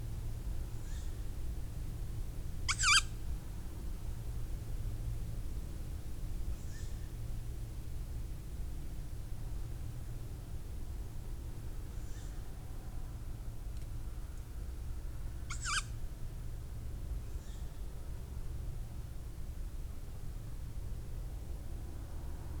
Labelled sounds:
Tawny Owl (Strix aluco)
- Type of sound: call
- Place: Ryedale District (near Helperthorpe), North Yorkshire, England, United Kingdom
- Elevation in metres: 80
- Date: 2012-07-22 22:14